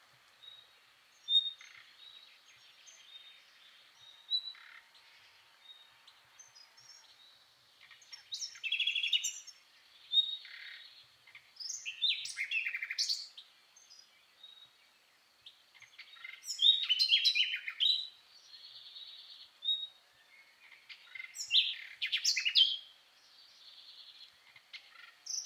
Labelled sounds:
Common Nightingale (Luscinia megarhynchos)
- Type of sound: alarm call, duet, song
- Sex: male
- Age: adult
- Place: Arrondissement de Montbard (near Mussy-la-Fosse), Côte-d'Or, Bourgogne-Franche-Comté, France
- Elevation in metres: 260
- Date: 2023-06-18 06:30
- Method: in the hand